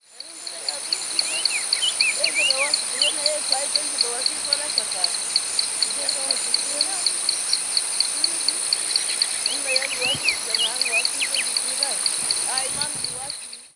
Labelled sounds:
Black-faced Tanager (Schistochlamys melanopis)
- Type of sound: song
- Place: Savane Beauséjour, Montsinéry-Tonnegrande, French Guiana
- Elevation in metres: 10
- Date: 2020-02-17 18:00